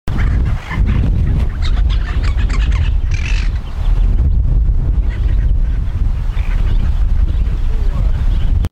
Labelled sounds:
Monk Parakeet (Myiopsitta monachus)
- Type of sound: alarm call, call
- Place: El Paso-West Side Dr. near La Union Lateral, El Paso County, Texas, United States
- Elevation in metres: 1100
- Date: 2016-09-05 12:40
- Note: Local population that has been resident for some time now. Upwards of 20 birds at a main nest site and a smaller sub-colony